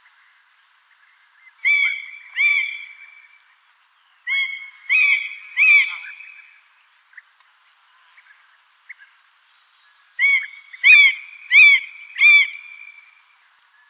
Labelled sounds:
Long-legged Buzzard (Buteo rufinus)
- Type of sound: call
- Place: Somova, Comuna Somova, Județul Tulcea, Romania
- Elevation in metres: 100
- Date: 2014-06-22 08:00
- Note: One bird is perched on the top of a steep rocky side of an abandoned quarry